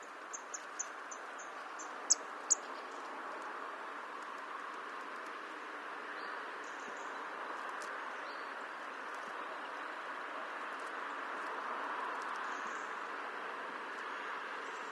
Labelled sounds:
Marsh Tit (Poecile palustris)
- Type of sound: call